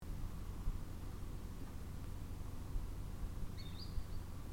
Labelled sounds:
Green Sandpiper (Tringa ochropus)
- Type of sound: nocturnal flight call
- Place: Herford, Mozartstraße (near Herford), Detmold, Nordrhein-Westfalen, Germany
- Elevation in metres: 100
- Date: 2022-07-31 04:50
- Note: birdnet pi 92%